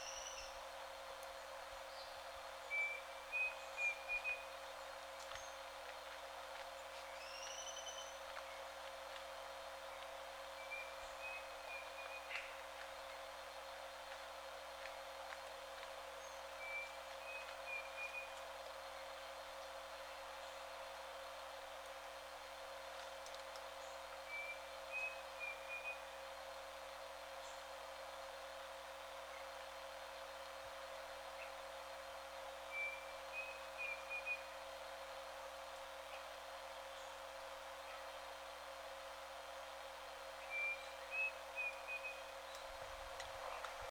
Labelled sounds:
Pavonine Cuckoo (Dromococcyx pavoninus)
- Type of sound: song